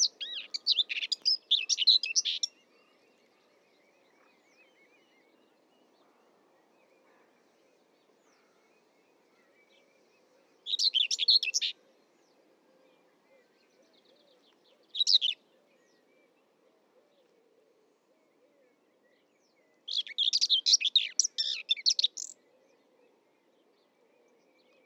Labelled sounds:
Common Whitethroat (Curruca communis)
- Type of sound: song